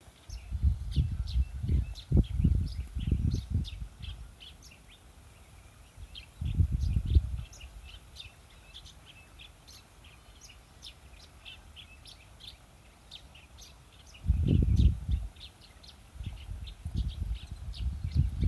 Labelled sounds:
Yellow-throated Sparrow (Gymnoris xanthocollis)
- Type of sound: song
- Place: Thailavaram, Kanchipuram, Tamil Nadu, India
- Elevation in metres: 40
- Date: 2018-03-21 10:00